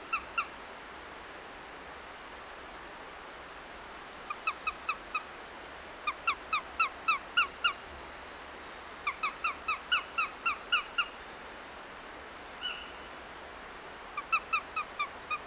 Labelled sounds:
Eurasian Sparrowhawk (Accipiter nisus)
- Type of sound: call